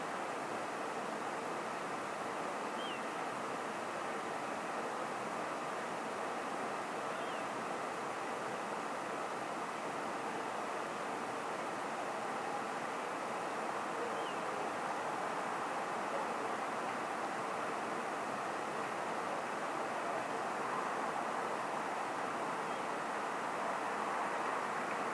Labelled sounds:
Little Ringed Plover (Charadrius dubius)
- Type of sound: flight call, nocturnal flight call
- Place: Montpellier, Hérault, Occitanie, France
- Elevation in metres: 30
- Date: 2020-04-04 22:20